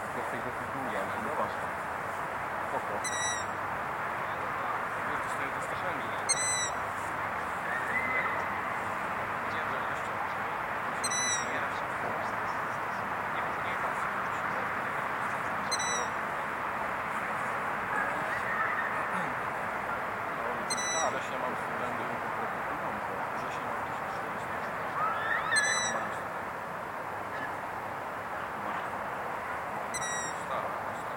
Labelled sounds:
Long-eared Owl (Asio otus)
- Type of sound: call